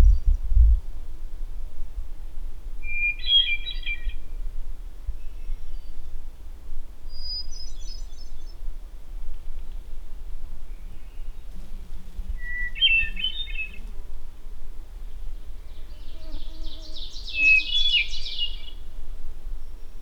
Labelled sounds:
Hermit Thrush (Catharus guttatus)
- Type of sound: song